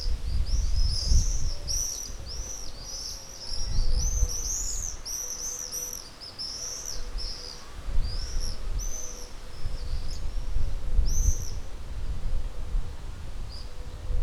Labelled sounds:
Common Swift (Apus apus)
- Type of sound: flight call